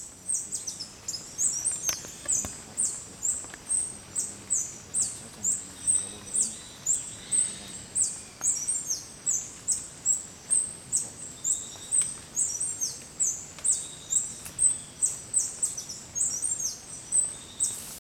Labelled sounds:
Stripe-throated Hermit (Phaethornis striigularis)
- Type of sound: song
- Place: San Nicolás, Santa Bárbara, Honduras
- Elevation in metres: 750
- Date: 2012-08-01 08:00
- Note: Males doing lek probably